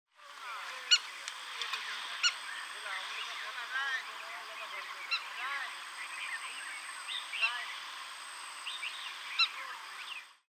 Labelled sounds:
River Lapwing (Vanellus duvaucelii)
- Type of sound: call
- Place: Nameri area along the river, Assam, India
- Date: 2018-04-06 17:00